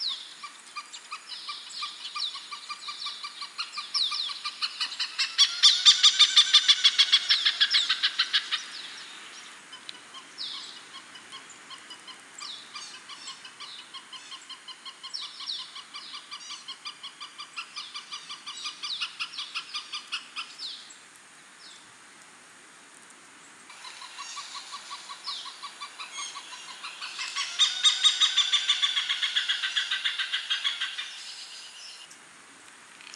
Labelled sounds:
Oriental Pied Hornbill (Anthracoceros albirostris)
- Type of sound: song
- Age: adult
- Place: Kota Kinabalu District (near Kota Kinabalu), Bahagian Pantai Barat, Sabah, Malaysia
- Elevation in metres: 0
- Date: 2019-01-27 15:30